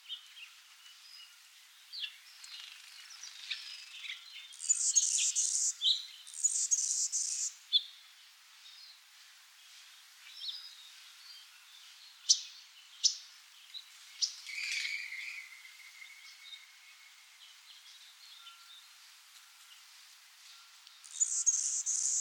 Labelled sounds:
Anna's Hummingbird (Calypte anna)
- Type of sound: song